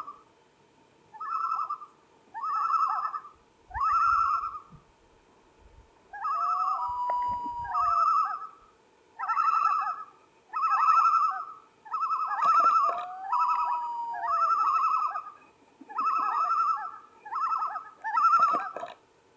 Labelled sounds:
Common Loon (Gavia immer)
- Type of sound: call